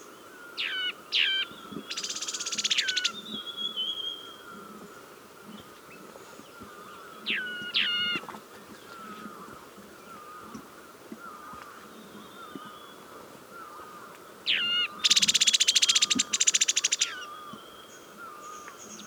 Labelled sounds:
White-breasted Parrotbill (Psittiparus ruficeps)
- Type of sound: call